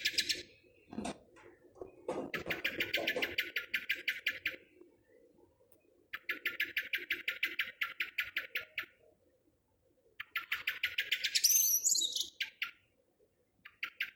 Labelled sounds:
Common Blackbird (Turdus merula)
- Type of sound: song